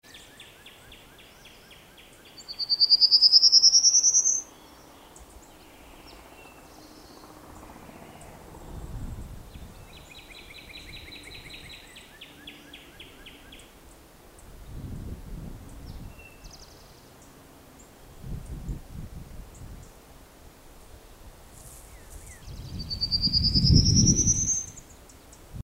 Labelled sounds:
Prairie Warbler (Setophaga discolor)
- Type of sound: song
- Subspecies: discolor
- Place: Seven Islands Wildlife Refuge, Knoxville, Tennessee, United States
- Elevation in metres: 150
- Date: 2011-05-01
- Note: A bit of helicopter noise and some wind